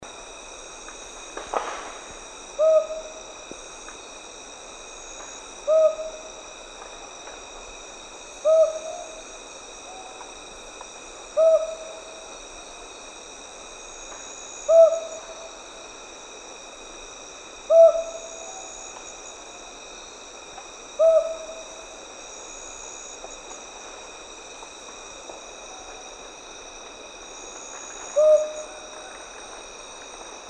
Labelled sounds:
Pemba Scops Owl (Otus pembaensis)
- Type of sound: song
- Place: Ngezi Forest, Pemba, Tanzania
- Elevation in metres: 30
- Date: 1999-09-15 19:55